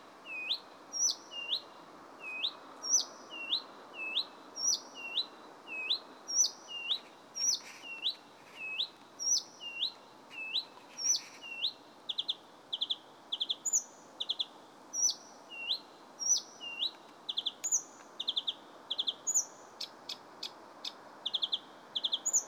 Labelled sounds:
Blyth's Reed Warbler (Acrocephalus dumetorum)
- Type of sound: song